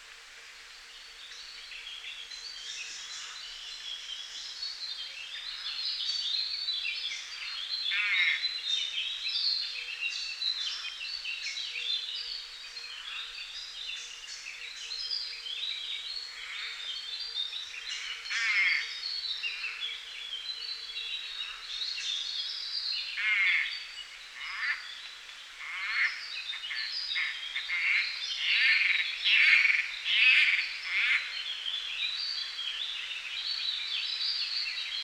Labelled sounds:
Broad-billed Roller (Eurystomus glaucurus)
- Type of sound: call